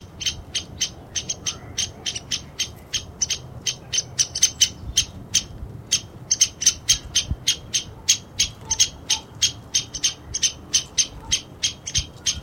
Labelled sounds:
Downy Woodpecker (Dryobates pubescens)
- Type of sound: alarm call
- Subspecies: leucurus
- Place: Logan, Cache County, Utah, United States
- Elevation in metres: 1400
- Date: 2010-11-07 14:10
- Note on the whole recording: Female. Apparently responding to the presence of a domestic cat